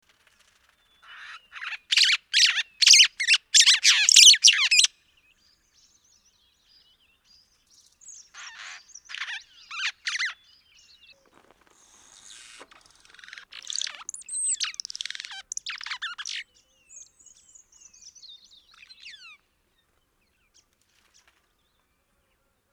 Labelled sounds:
White-browed Sparrow-Weaver (Plocepasser mahali)
- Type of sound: song
- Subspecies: melanorhynchus
- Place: Awash National Park, Ethiopia
- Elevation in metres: 1000
- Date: 2014-12-25 08:25
- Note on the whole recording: songs from one of a pair of birds moving on the ground and low in bushes in fairly open thornscrub